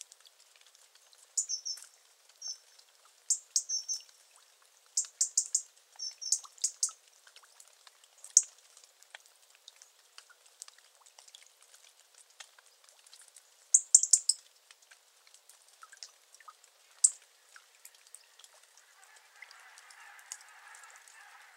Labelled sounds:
European Robin (Erithacus rubecula)
- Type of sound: call